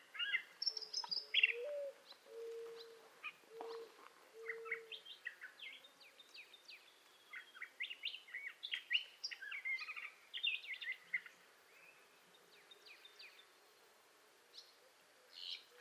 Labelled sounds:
Curve-billed Thrasher (Toxostoma curvirostre)
- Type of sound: song